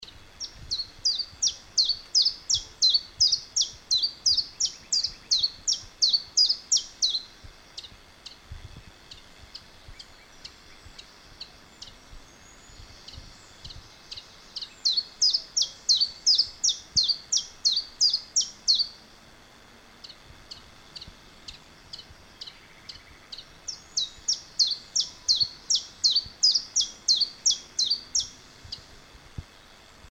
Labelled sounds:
Common Chiffchaff (Phylloscopus collybita)
- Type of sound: song
- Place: Esparreguera, Catalonia, Spain
- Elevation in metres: 190
- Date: 2009-05-09 10:00
- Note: in a pine wood